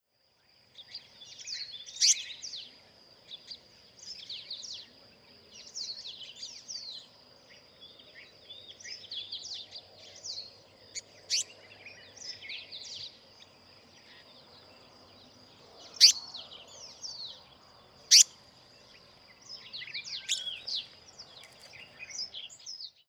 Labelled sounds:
African Paradise Flycatcher (Terpsiphone viridis)
- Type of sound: call
- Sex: male
- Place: Hlane Camp, Hlane National Park, Swaziland
- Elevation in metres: 280
- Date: 2017-03-13 05:55